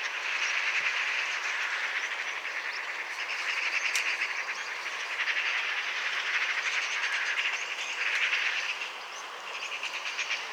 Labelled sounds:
Eurasian Magpie (Pica pica)